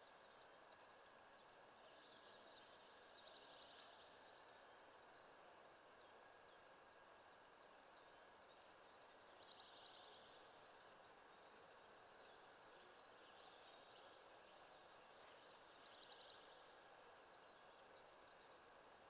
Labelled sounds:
Chipping Sparrow (Spizella passerina)
- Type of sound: song